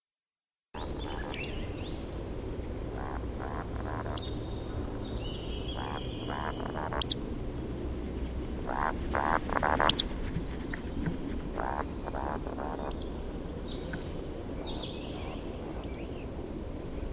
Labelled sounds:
Eurasian Woodcock (Scolopax rusticola)
- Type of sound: song
- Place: Belecko, Hradecke lesy, Czech Republic
- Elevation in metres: 250
- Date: 2010-04-01 20:00